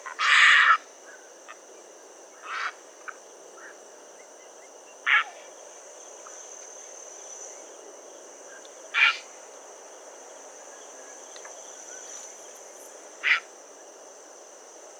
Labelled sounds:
Purple Heron (Ardea purpurea)
- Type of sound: alarm call, flight call
- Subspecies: manilensis
- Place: Mai Po Nature Reserve, New Territories, Hong Kong, China
- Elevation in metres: 10
- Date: 2021-10-20 18:30
- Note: One bird flushed. 8dB NR, 24dB HP 500Hz. Not sure of identification and would welcome input. Could be Grey Heron